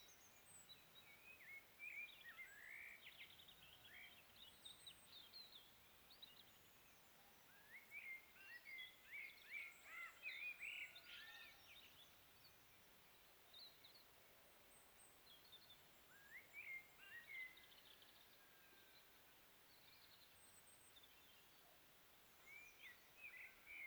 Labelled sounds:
Common Blackbird (Turdus merula)